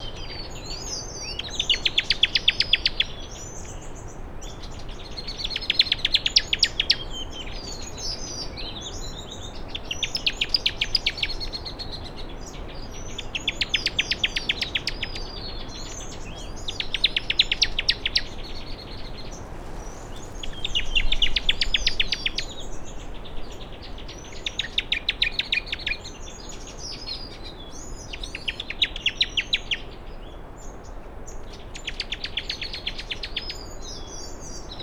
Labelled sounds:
Common Newtonia (Newtonia brunneicauda)
- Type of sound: song
- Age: adult
- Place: Antsiranana Urban, Antsiranana Province, Madagascar
- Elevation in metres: 40
- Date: 2020-09-25 17:05